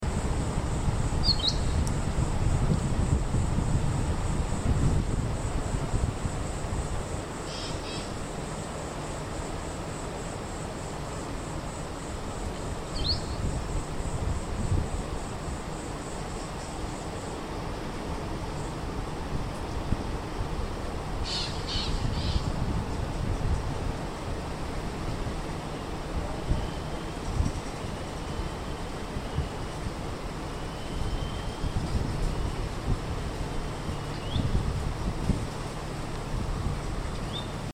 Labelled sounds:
Cardinal Myzomela (Myzomela cardinalis)
- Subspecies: tenuis
- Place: Turtle Bay, Espiritu Santo, Vanuatu
- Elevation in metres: 0
- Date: 2010-03-11